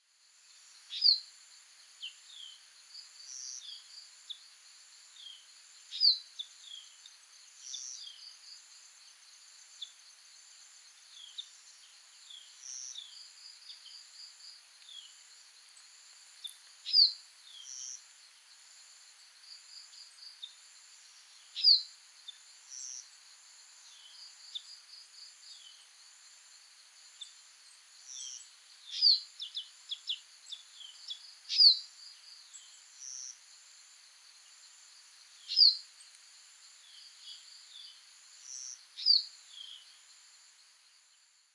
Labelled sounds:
Grey Bush Chat (Saxicola ferreus)
- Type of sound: alarm call
- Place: Vang Nam Phueng, Vientiane Prefecture, Laos
- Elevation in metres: 220
- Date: 2021-10-17 07:45
- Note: female-type calling from top of a bush